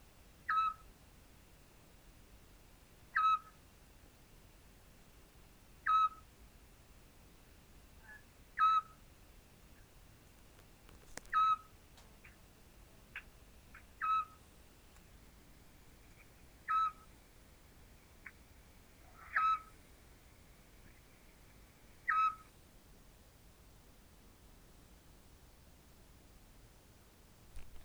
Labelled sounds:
Eurasian Scops Owl (Otus scops)
- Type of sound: call